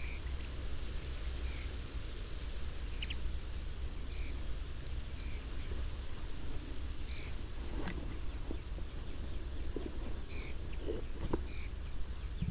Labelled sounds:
Common Linnet (Linaria cannabina)